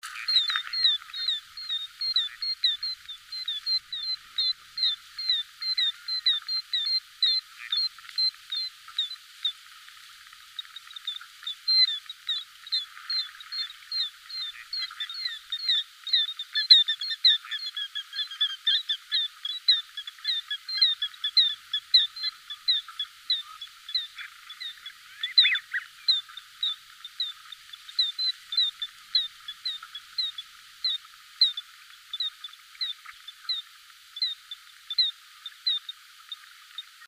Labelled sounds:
Killdeer (Charadrius vociferus)
- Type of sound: call, song
- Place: Laramie, Albany, Wyoming, United States
- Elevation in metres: 2200
- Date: 2013-04-01 15:00